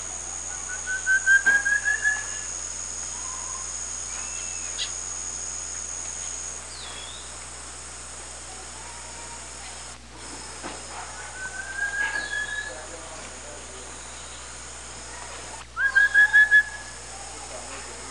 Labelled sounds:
Thicket Antpitta (Hylopezus dives)
- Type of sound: song
- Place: Santa Barbara, Buenaventura, Valle del Cauca, Colombia
- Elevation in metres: 40
- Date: 2011-08-07 11:00
- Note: Lowland forest in Colombian Pacific, two individuals heard close to the village of Santa Barbara, Anchicaya river basin